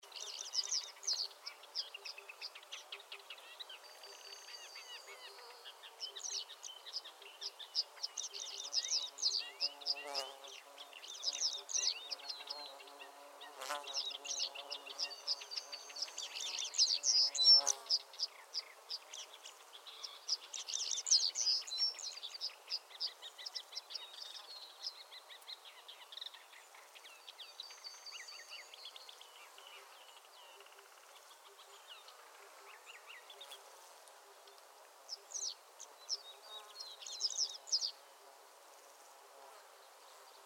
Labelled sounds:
Blyth's Pipit (Anthus godlewskii)
- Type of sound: song
- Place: Zhemchug, Tunkinsky District, Buryatiya Republits, Russian Federation
- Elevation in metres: 700
- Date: 2019-06-09 10:00